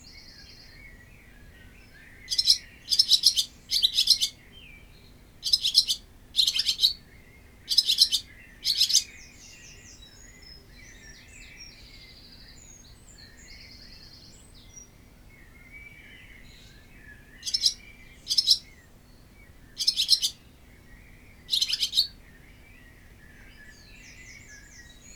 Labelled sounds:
Barn Swallow (Hirundo rustica)
- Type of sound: song